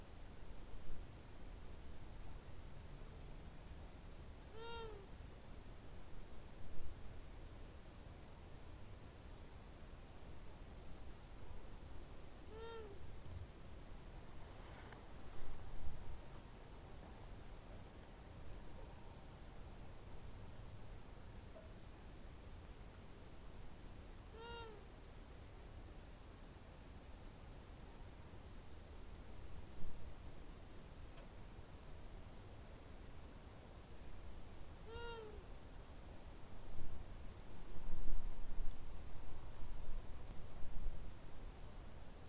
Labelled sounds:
Long-eared Owl (Asio otus)
- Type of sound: song
- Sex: female, male
- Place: Region Hannover (near Uetze), Niedersachsen, Germany
- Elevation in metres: 50
- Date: 2021-03-27 00:10
- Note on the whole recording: At the edge of small forest, overseeing some meadows and a river two birds calling. Wingflap was also heard, but not recorded. Audio was cut due to disturbing wind noise but otherwise not modified in any way. Male approaches at 07:20